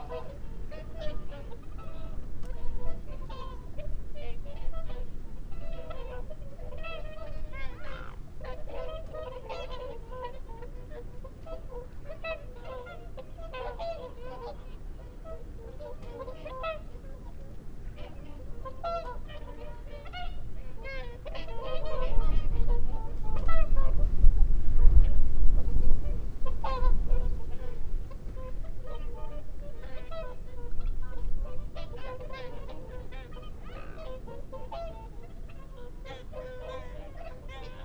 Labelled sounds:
Whooper Swan (Cygnus cygnus)